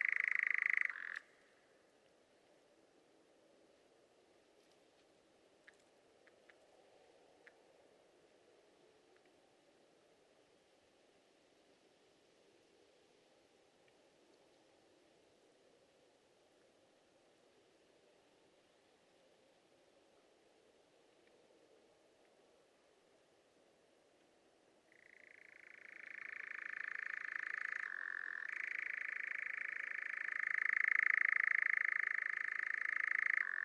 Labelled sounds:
European Nightjar (Caprimulgus europaeus)
- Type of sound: song